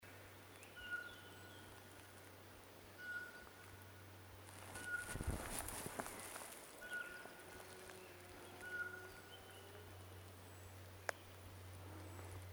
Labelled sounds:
Eurasian Pygmy Owl (Glaucidium passerinum)
- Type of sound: song
- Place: Noteć Forest (near Nowoskłoniec), Poland
- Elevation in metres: 70
- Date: 2020-03-18 18:00